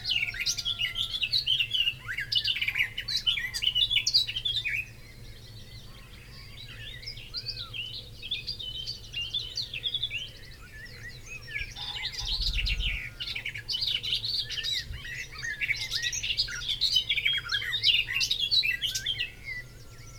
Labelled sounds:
Garden Warbler (Sylvia borin)
- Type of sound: song